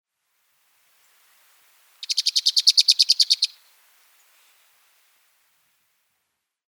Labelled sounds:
White-throated Earthcreeper (Upucerthia albigula)
- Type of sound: song
- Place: Putre, XV Region, Chile
- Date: 2002-11-02